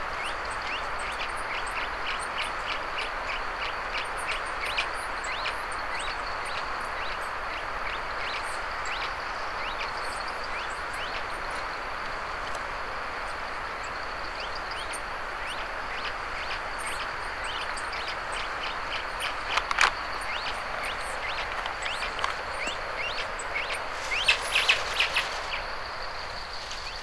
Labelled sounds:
Sickle-winged Guan (Chamaepetes goudotii)
- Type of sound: call